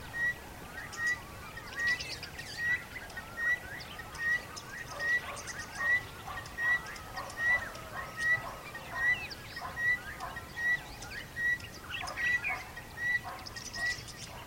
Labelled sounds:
Helmeted Guineafowl (Numida meleagris)
- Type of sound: call
- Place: Rift Valley Resort, Lake Naivasha, Kenya
- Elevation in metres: 2100
- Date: 2014-12-09 07:30